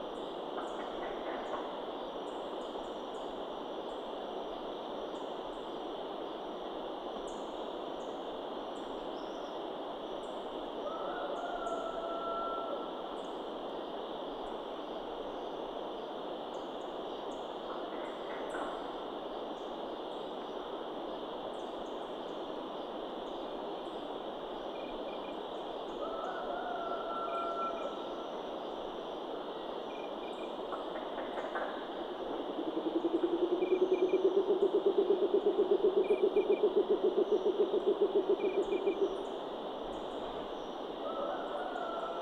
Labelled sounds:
Usambara Eagle-Owl (Bubo vosseleri)
- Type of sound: song